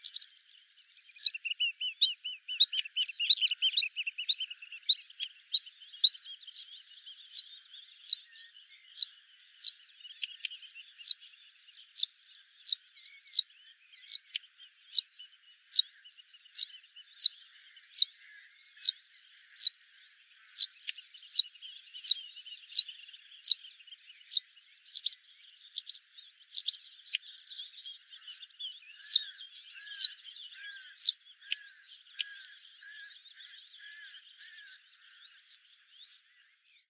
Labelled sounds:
Bluethroat (Luscinia svecica)
- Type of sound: alarm call